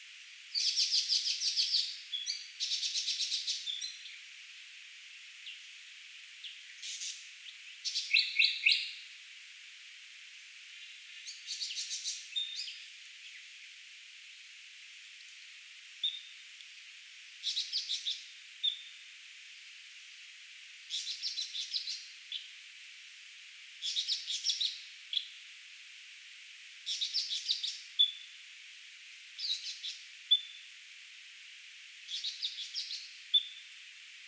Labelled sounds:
Common Square-tailed Drongo (Dicrurus ludwigii)
- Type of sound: call
- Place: Funo camp, Chita Forest, southern Udzungwa Scarp, Tanzania
- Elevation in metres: 896
- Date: 2019-07-05 15:50